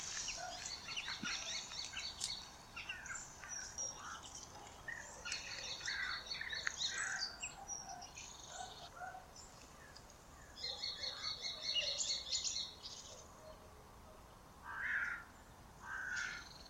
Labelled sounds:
Common Kestrel (Falco tinnunculus)
- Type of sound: call
- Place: Handschuhsheimer Feld, (near Heidelberg), Baden-Württemberg, Germany
- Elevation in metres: 110
- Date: 2023-11-30 11:41